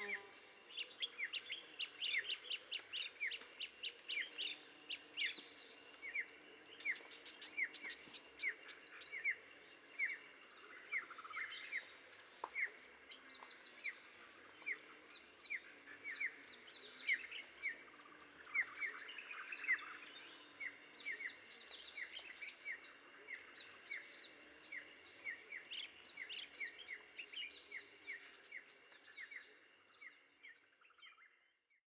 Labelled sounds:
Black-winged Oriole (Oriolus nigripennis)
- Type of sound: call